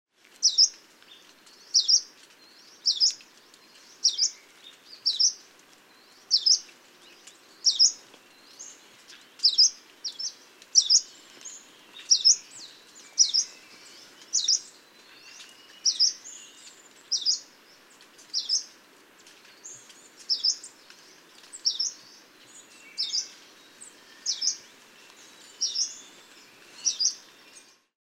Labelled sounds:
Hume's Leaf Warbler (Phylloscopus humei)
- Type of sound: call
- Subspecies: humei
- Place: Chopta, Kedarnath NP, Uttarakhand, India
- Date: 2019-04-18 06:30